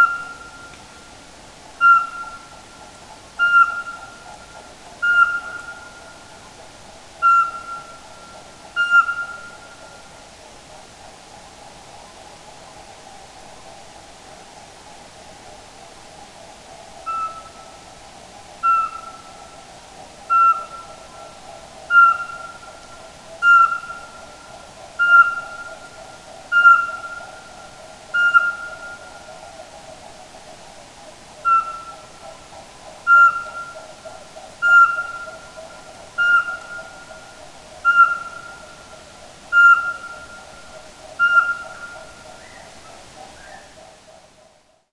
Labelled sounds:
Eurasian Pygmy Owl (Glaucidium passerinum)
- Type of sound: song